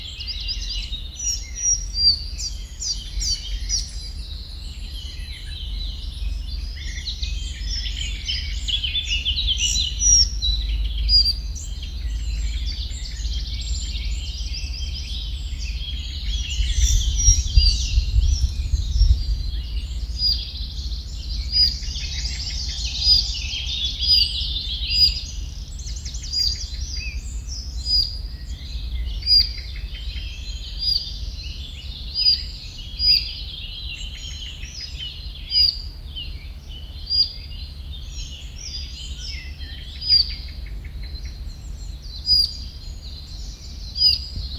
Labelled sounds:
Collared Flycatcher (Ficedula albicollis)
- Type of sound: call, song
- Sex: male
- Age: adult
- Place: Magić Mala, Općina Nova Kapela, Brod-Posavina County, Croatia
- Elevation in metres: 90
- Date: 2022-04-28 10:00
- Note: mature alluvial forest; singing from canopy while foraging (4-8 metres height), numerous in this habitat